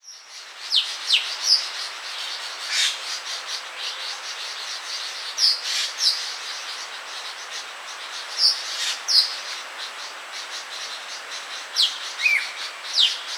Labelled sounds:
Hair-crested Drongo (Dicrurus hottentottus)
- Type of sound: song
- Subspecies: leucops
- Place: Sulawesi: Tangkoko lowlands, Indonesia
- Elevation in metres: 20
- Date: 2023-07-24 17:49